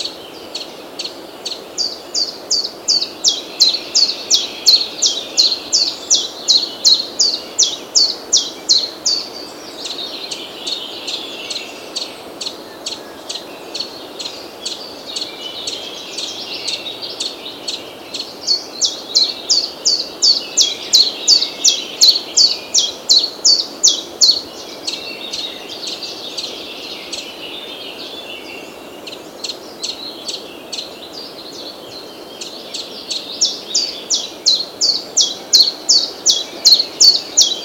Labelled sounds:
Common Chiffchaff (Phylloscopus collybita)
- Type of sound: song